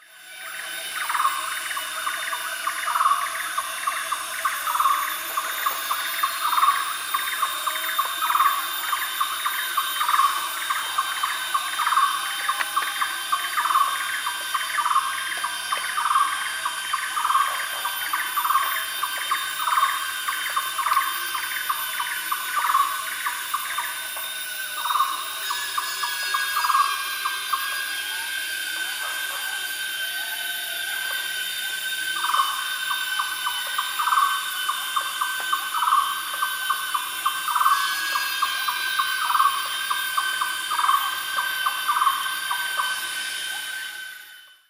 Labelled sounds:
Yellow-crowned Barbet (Psilopogon henricii)
- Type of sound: call, song
- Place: Taman Negara, Sungai Relau, Merapoh, Pahang, Malaysia
- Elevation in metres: 180
- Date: 2014-03-07 09:30